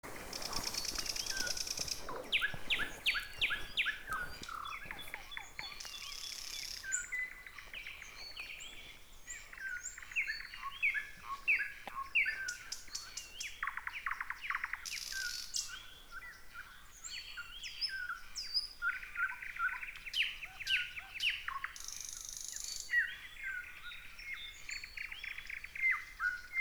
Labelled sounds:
Thrush Nightingale (Luscinia luscinia)
- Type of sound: song
- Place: Ivan'kovo-Lenino, Sursky District, Ulyanovskaya oblast', Russian Federation
- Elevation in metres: 100
- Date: 2018-05-22 00:30